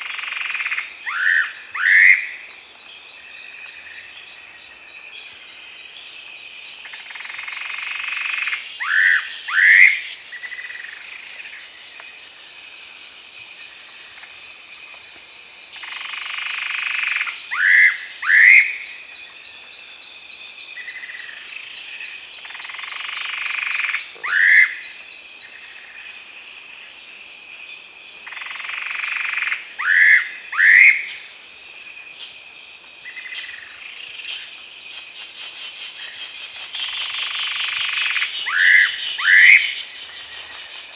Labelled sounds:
Cryptic Treehunter (Cichlocolaptes mazarbarnetti)
- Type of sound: dawn song